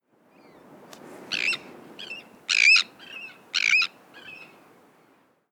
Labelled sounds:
Sandwich Tern (Thalasseus sandvicensis)
- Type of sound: flight call
- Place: Arles, Bouches-du-Rhône, Provence-Alpes-Côte d'Azur, France
- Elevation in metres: 0
- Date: 2020-06-03 18:30